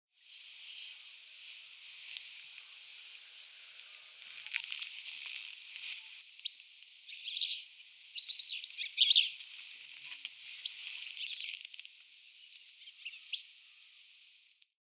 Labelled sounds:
Brown-rumped Seedeater (Crithagra tristriata)
- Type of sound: call
- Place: Sanetti Plateau, Bale mountains, Ethiopia
- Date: 2015-12-10 6:30